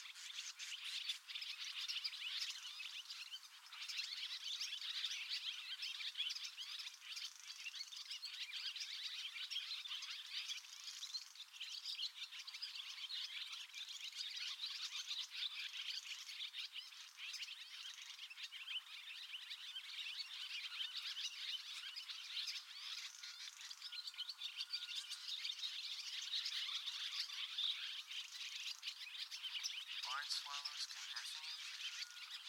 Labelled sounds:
Barn Swallow (Hirundo rustica)
- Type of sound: song